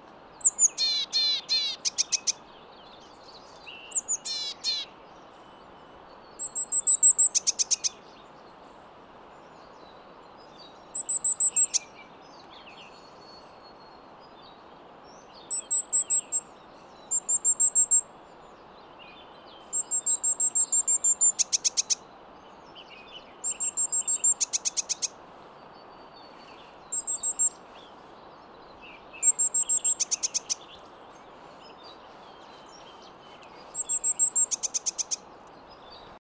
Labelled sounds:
Willow Tit (Poecile montanus)
- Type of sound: call